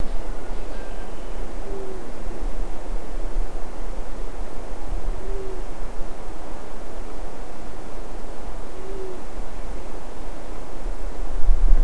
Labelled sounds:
Band-tailed Pigeon (Patagioenas fasciata)
- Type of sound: song
- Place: Vereda Alfaro, San Mateo, Boyacá, Colombia
- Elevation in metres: 2900
- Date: 2019-07-06 9:00